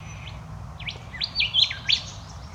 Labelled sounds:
Rufous Whistler (Pachycephala rufiventris)
- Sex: male
- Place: Campbell Park, Majura, Australian Capital Territory, Australia
- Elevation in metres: 600
- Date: 2020-10-11 09:52